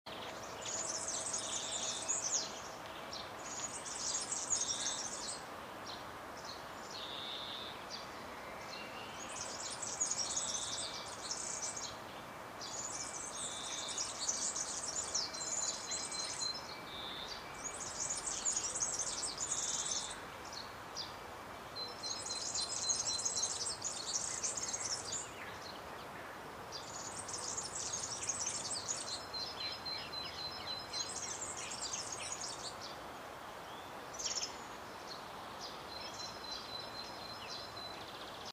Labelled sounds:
European Serin (Serinus serinus)
- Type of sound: song
- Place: parque del alamillo, sevilla, andalucía, Spain
- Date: 2015-04-29